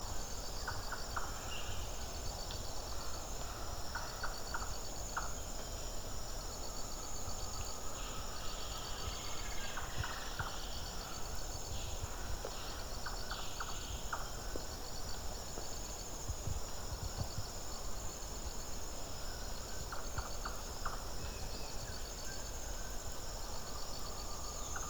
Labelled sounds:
Green-backed Trogon (Trogon viridis)